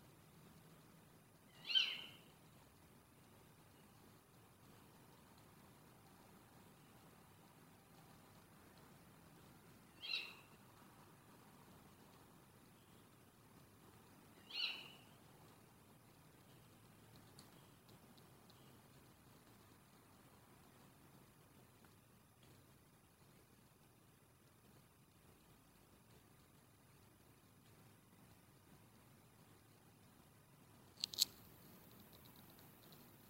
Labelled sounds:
Tawny Owl (Strix aluco)
- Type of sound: call